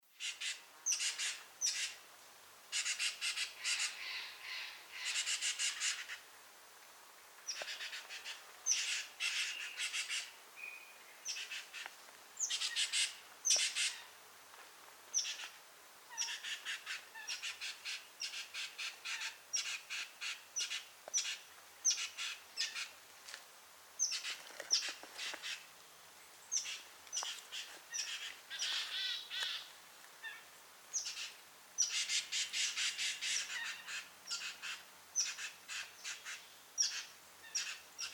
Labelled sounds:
Oak Titmouse (Baeolophus inornatus)
- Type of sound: call
- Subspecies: affabilis
- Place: Middle Peak, San Diego, California, United States
- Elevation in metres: 1500
- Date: 2000-07-02